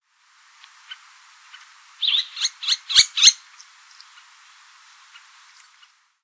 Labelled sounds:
Olive Woodpecker (Dendropicos griseocephalus)
- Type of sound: alarm call
- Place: Near Martindale, Eastern Cape, South Africa
- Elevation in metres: 240
- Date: 2017-06-03 09:32
- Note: Bird calling from a stand of exotic Black Wattles